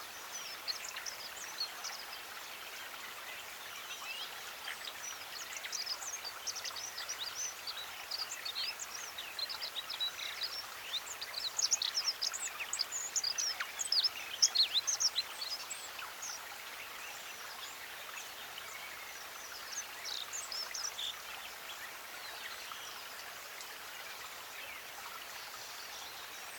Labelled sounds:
Dunnock (Prunella modularis)
- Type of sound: subsong
- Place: Córdoba (near Santa María de Trassierra), Córdoba, Andalucía, Spain
- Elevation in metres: 360
- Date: 2020-02-04